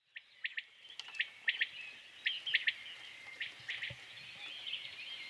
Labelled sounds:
Common Quail (Coturnix coturnix)
- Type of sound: song
- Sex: male
- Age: adult
- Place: Arrondissement de Montbard (near Chassey), Côte-d'Or, Bourgogne-Franche-Comté, France
- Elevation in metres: 320
- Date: 2023-06-06 07:00
- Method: in the hand